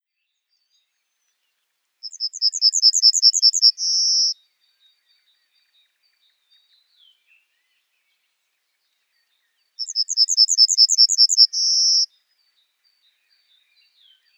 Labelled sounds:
Yellowhammer (Emberiza citrinella)
- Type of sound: song
- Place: Rõude, Lääne-Nigula Parish, Lääne maakond, Estonia
- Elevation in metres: 10
- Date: 2021-05-16 16:00